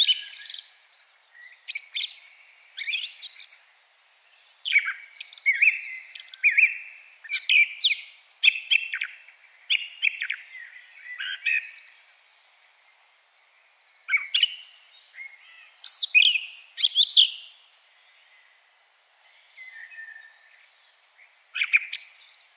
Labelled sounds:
Song Thrush (Turdus philomelos)